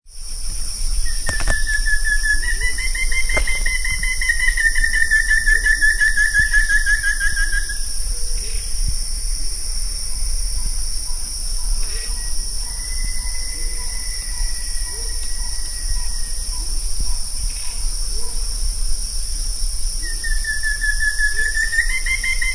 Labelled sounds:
Rufous-fronted Antthrush (Formicarius rufifrons)
- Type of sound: song
- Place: ARCC, Madre de Dios, Peru
- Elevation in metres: 250
- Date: 2010-11-03 15:10
- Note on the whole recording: After playback, not seen. Tangled undergrowth near edge of oxbow lake, Heliconia patches nearby, but apparently no Guadua